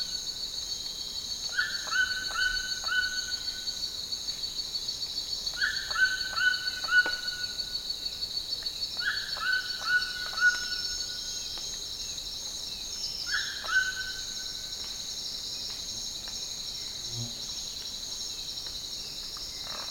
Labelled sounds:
White-throated Toucan (Ramphastos tucanus)
- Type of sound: song